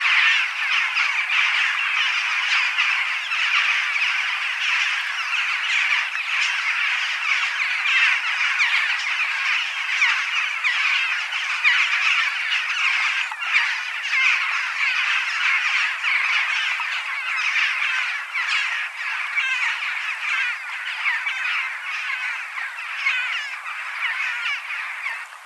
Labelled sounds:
Daurian Jackdaw (Coloeus dauuricus)
- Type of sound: alarm call
- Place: Onon Gol Camp #1, Mongolia
- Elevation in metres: 1132
- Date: 2010-07-28 10:30
- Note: 600 Jackdaws after an attack of a Saker Falcon